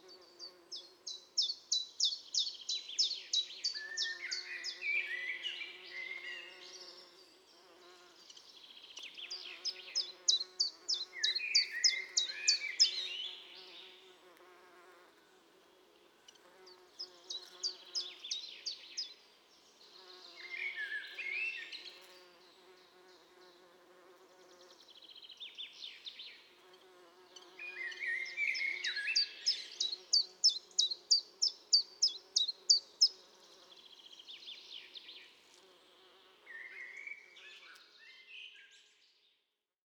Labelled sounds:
Common Chiffchaff (Phylloscopus collybita)
- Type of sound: song